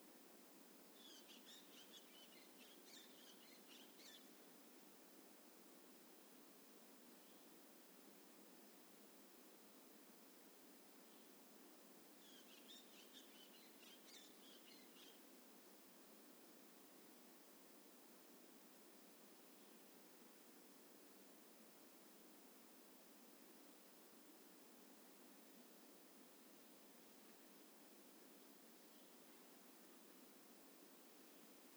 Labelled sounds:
Blossom-headed Parakeet (Psittacula roseata)
- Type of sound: song